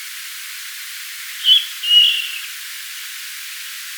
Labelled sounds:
Water Rail (Rallus aquaticus)
- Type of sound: flight call
- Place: Amersfoort, Amersfoort, Utrecht, Netherlands
- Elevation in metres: 10
- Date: 2017-06-27 00:40